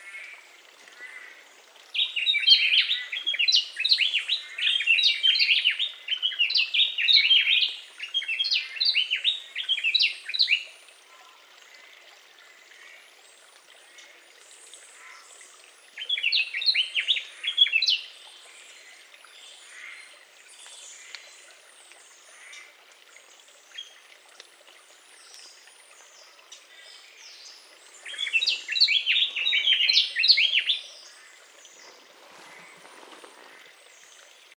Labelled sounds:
Grey-breasted Wood Wren (Henicorhina leucophrys)
- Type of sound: song